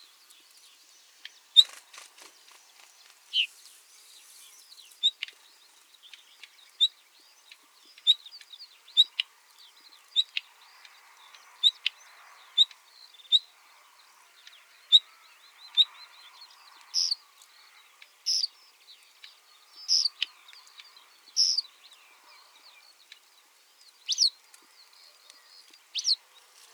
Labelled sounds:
Bluethroat (Luscinia svecica)